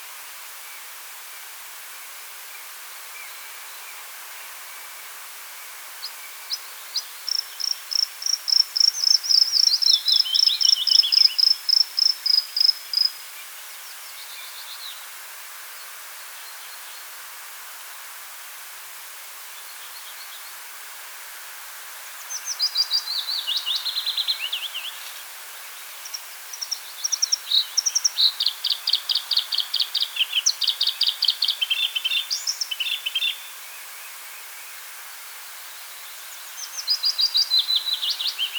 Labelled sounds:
Bluethroat (Luscinia svecica)
- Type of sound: song